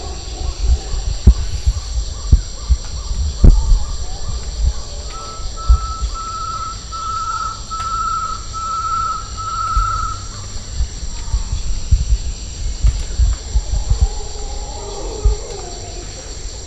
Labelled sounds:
Great Tinamou (Tinamus major)
- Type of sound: song